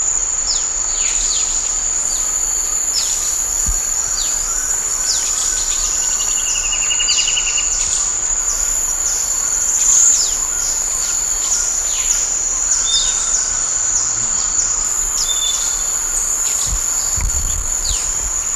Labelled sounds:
Rufous-fronted Wood Quail (Odontophorus erythrops)
- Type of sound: duet
- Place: El Placer, Esmeraldas, Ecuador
- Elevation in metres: 600
- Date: 1992-12-16 07:15
- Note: ID certainty 100%. (Archiv. tape 22 side A track 21 seq. A)